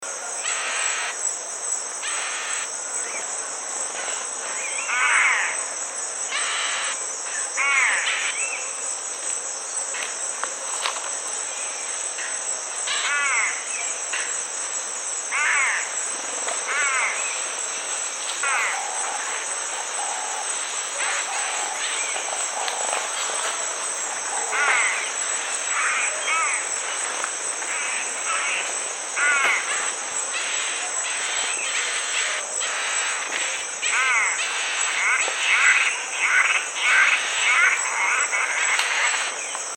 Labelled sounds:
Souza's Shrike (Lanius souzae)
- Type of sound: call
- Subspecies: tacitus
- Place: Dzalamyama, near Forest Lodge, Central Region, Malawi
- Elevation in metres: 1200
- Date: 2015-12-12 15:34